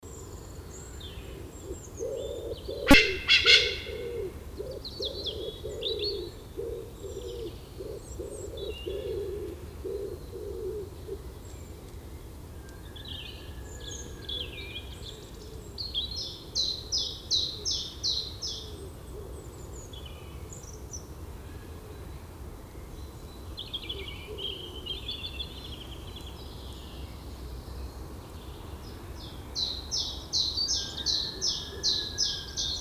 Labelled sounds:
Lady Amherst's Pheasant (Chrysolophus amherstiae)
- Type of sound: call
- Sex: male
- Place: Central Bedfordshire, England, United Kingdom
- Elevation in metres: 100
- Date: 1995-04-24 07:00
- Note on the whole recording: Lady A soundscape ... parabolic ... not filtered ... no idea of the current status of this species